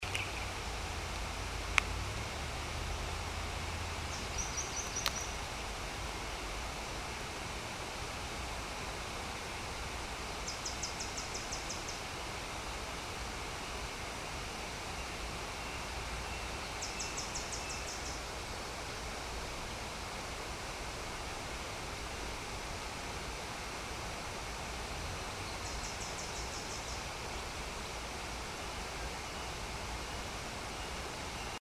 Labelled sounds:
Mistletoebird (Dicaeum hirundinaceum)
- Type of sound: call
- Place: Wooroonooran, Cairns Regional, Queensland, Australia
- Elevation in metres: 360
- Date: 2010-10-12 06:30